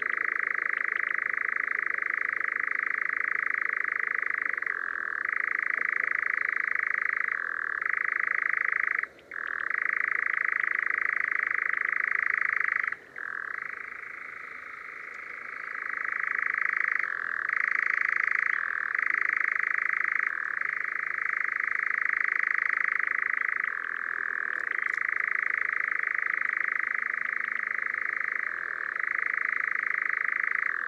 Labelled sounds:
European Nightjar (Caprimulgus europaeus)
- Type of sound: song